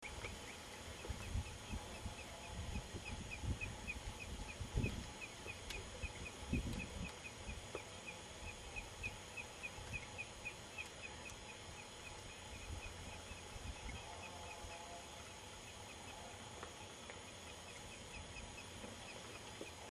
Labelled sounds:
Spotted Nothura (Nothura maculosa)
- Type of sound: call
- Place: Mina Valencia, Lavalleja, Uruguay
- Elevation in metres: 00
- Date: 2006-09-29 8:30